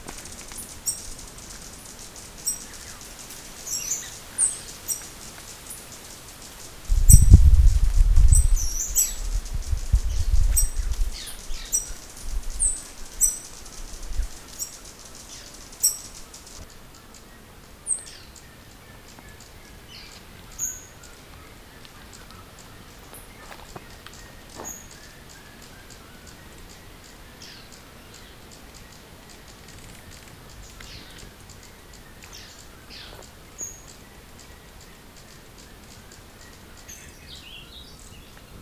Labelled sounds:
Buff-throated Saltator (Saltator maximus)
- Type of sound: call, song
- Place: Estreito, Maranhão Fazenda Monte pio, Brazil
- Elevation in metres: 240
- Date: 2023-07-09 11:02